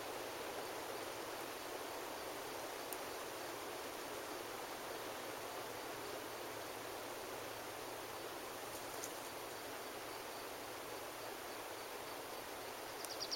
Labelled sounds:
Tree Pipit (Anthus trivialis)
- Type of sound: song